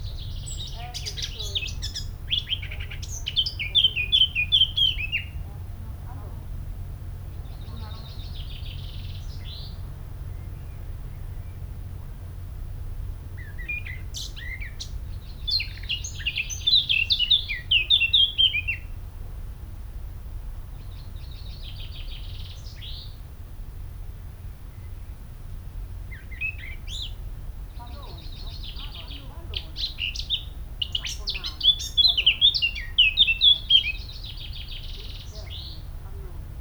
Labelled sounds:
Eurasian Blackcap (Sylvia atricapilla)
- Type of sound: song
- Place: Nago-torbole, Trentino, Trentino-Alto Adige, Italy
- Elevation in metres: 190
- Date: 2020-06-13 10:10
- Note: Leiern song